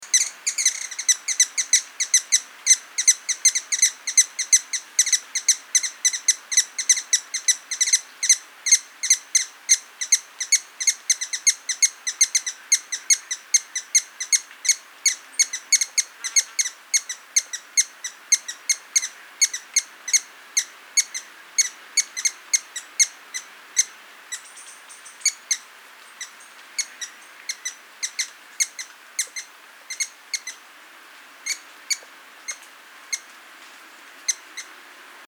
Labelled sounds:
Fiery-throated Hummingbird (Panterpe insignis)
- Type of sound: call
- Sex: male
- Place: Poás Volcano, Provincia de Alajuela, Costa Rica
- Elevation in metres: 2600
- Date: 2016-11-29 07:52